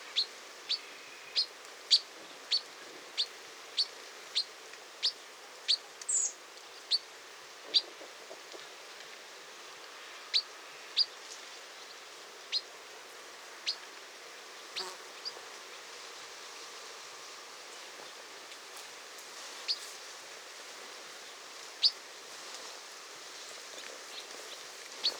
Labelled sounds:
European Pied Flycatcher (Ficedula hypoleuca)
- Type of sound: call